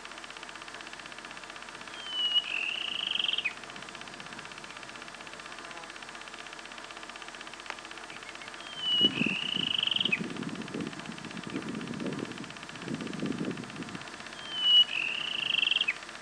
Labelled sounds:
African Rock Pipit (Anthus crenatus)
- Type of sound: song